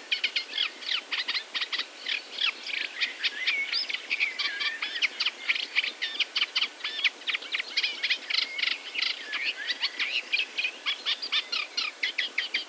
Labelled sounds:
Eurasian Reed Warbler (Acrocephalus scirpaceus)
- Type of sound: song